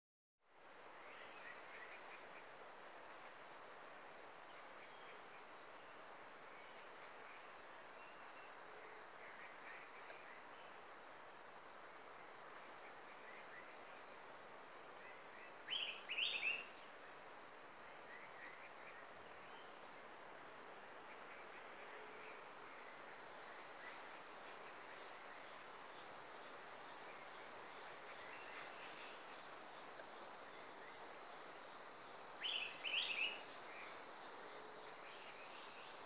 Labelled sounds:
Araripe Manakin (Antilophia bokermanni)
- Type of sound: song
- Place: Fonte Solzinho, Barbalha, Ceará, Brazil
- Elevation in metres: 750
- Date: 2018-11-09 12:00